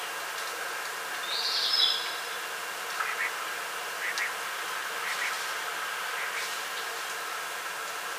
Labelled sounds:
Common Quail (Coturnix coturnix)
- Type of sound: nocturnal flight call
- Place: Montpellier, Hérault, Occitanie, France
- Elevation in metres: 40
- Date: 2023-05-25 04:15